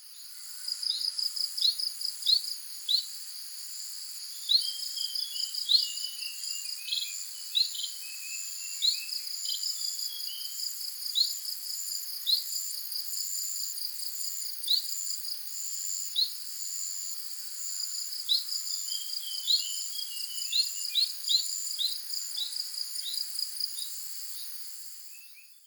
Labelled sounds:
White-rumped Munia (Lonchura striata)
- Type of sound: call
- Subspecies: acuticauda
- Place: Phou Phanang (Tun Wealth), Vientiane Prefecture, Laos
- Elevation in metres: 180
- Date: 2021-06-20 06:50
- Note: Single bird calling while perched, then flying off and calling in flight